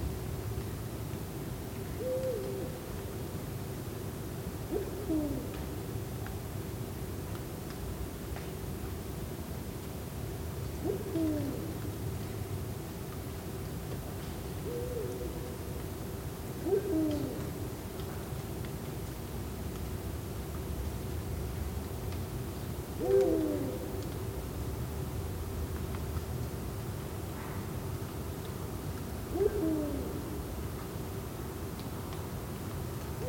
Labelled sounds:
Eurasian Eagle-Owl (Bubo bubo)
- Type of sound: song